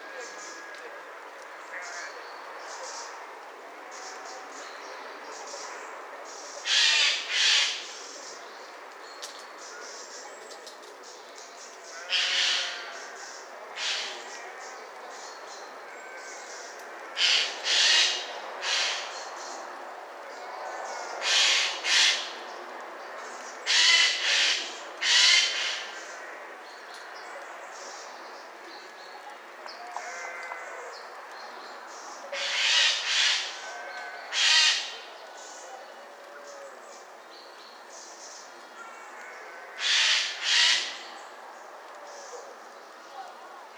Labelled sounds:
Eurasian Jay (Garrulus glandarius)
- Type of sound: call